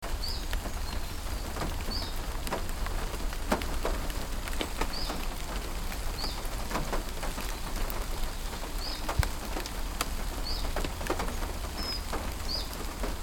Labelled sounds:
Common Chiffchaff (Phylloscopus collybita)
- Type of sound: 'sweeoo' call, call
- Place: Hallow, Worcestershire, England, United Kingdom
- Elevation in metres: 30
- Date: 2018-03-11 08:30
- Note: Another 'sweeoo' calling wintering Chiffchaff at a Worcestershire sewage works